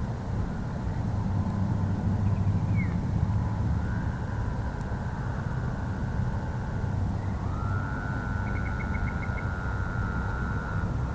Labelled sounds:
Yellow-breasted Chat (Icteria virens)
- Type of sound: song